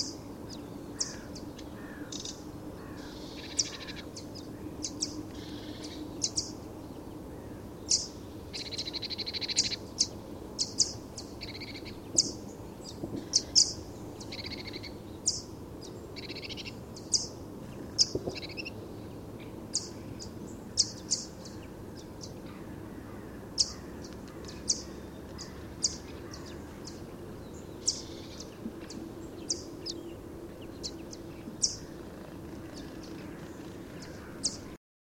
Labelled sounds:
Zitting Cisticola (Cisticola juncidis)
- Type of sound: call